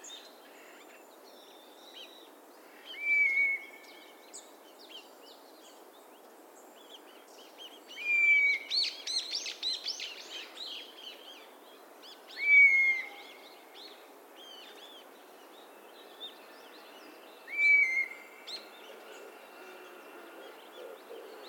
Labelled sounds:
White's Thrush (Zoothera aurea)
- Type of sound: song